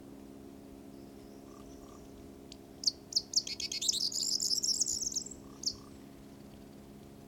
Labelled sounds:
Corn Bunting (Emberiza calandra)
- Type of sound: song
- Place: Gmina Rydzyna (near Tarnowałąka), leszczyński, Wielkopolskie, Poland
- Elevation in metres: 80
- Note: Large meadows complex in the small river valley. Bird singing from a electric wire. Recorder Zoom H5 + Sennheiser MKE 600. No edit